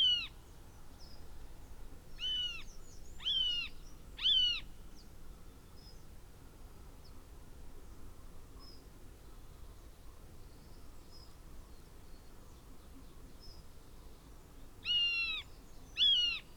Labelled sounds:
Common Buzzard (Buteo buteo)
- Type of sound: call